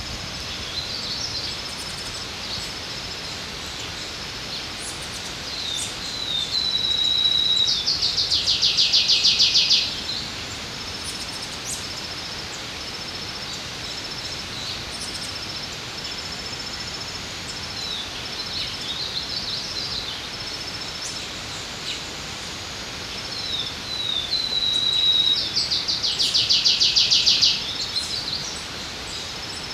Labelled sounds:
Buff-rumped Warbler (Myiothlypis fulvicauda)
- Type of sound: song